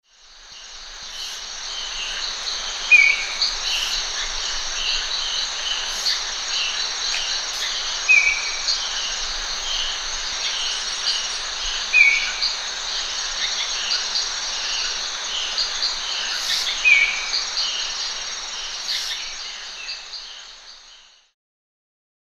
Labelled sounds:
Spotted Wood Kingfisher (Actenoides lindsayi)
- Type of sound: call
- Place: Hamut, Baliuag, Sierra Madre Mountains, Luzon, Philippines
- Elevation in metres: 1200